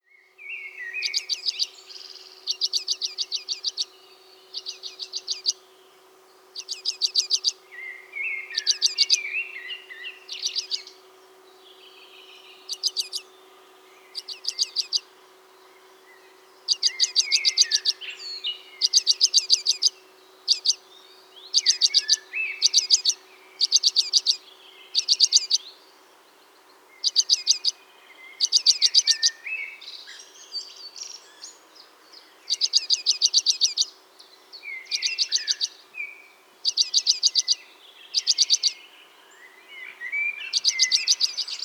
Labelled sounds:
Common Redpoll (Acanthis flammea)
- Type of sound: call, song
- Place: Holm, Sømna, Nordland, Norway
- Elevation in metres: 20
- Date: 2021-06-05 20:50